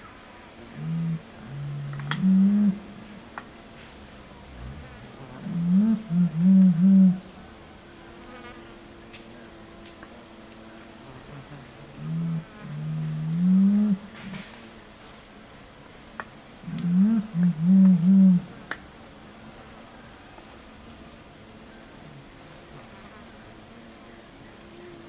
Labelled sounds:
Crestless Curassow (Mitu tomentosum)
- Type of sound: song